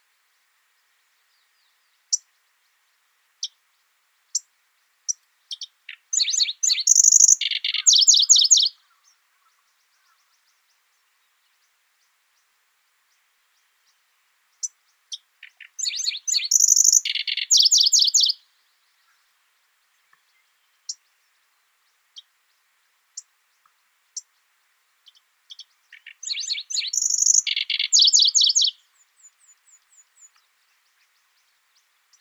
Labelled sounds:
Pallas's Grasshopper Warbler (Helopsaltes certhiola)
- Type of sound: song